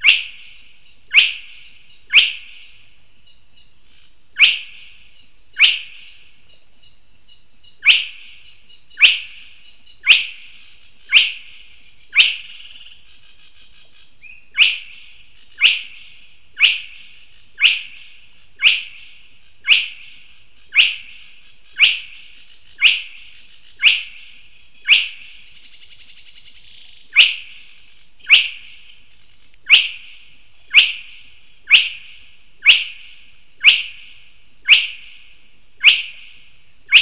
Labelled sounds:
Spotted Crake (Porzana porzana)
- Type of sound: song